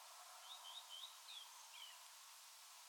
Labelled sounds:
Common Redstart (Phoenicurus phoenicurus)
- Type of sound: nocturnal flight call
- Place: Hov, Uppsala, Uppsala län, Sweden
- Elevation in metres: 30
- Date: 2023-05-07 23:58
- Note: HPF 3000 LPF NR EQ